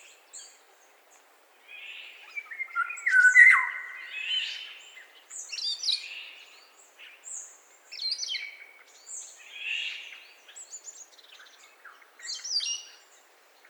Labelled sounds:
Eurasian Golden Oriole (Oriolus oriolus)